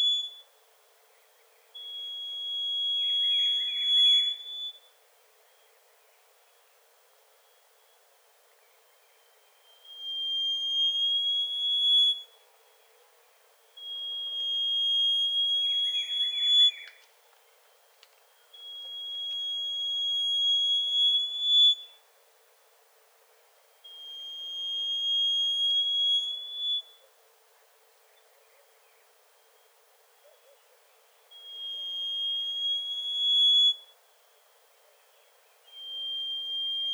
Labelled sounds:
Black-and-gold Cotinga (Lipaugus ater)
- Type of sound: song